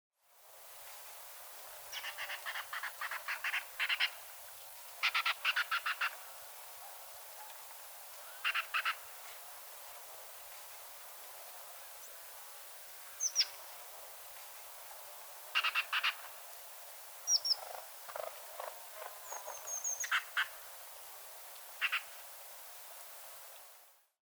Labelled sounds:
Oak Titmouse (Baeolophus inornatus)
- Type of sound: call
- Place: Pine Creek Rd off Sunrise Hwy, Cleveland National Forest. San Diego Co, California, United States
- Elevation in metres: 1600
- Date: 2012-10-30 08:49